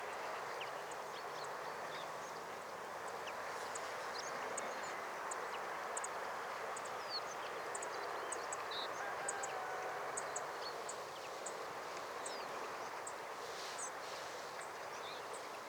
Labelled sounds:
Cirl Bunting (Emberiza cirlus)
- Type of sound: flight call
- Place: Biscarrosse, Landes, Nouvelle-Aquitaine, France
- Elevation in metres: 20
- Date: 2019-10-27 08:00